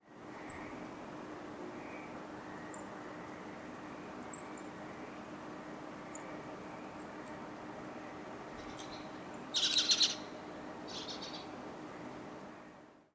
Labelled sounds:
Ring Ouzel (Turdus torquatus)
- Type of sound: nocturnal flight call
- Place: Arles, Bouches-du-Rhône, Provence-Alpes-Côte d'Azur, France
- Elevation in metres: 0
- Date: 2021-03-27 00:30